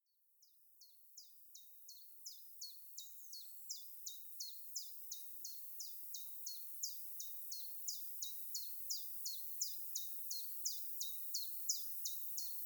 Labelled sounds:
Common Chiffchaff (Phylloscopus collybita)
- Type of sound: song
- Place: East Northamptonshire District, Northamptonshire, England, United Kingdom
- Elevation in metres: 90
- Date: 2018-05-17 14:30
- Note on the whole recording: Bird recorded next to woodland ride Recording enhanced with high pass filter, normalised and with noise-reduction. Recording made on Sennheiser MKE600 and Roland R-09HR